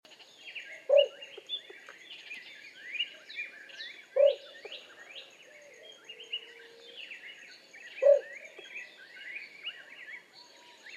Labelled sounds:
Russet-crowned Motmot (Momotus mexicanus)
- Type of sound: call
- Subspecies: vanrossemi
- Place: Parque La Colorada, Álamos, Sonora, Mexico
- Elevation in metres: 400
- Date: 2019-07-26 05:11
- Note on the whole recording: interval shortened at 2:48, when 5 m up in the canopy of short-stature, regenerating TDF